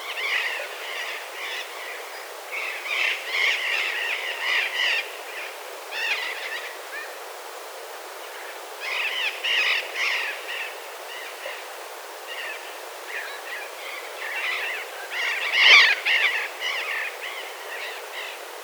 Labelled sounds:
Blue-winged Macaw (Primolius maracana)
- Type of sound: flight call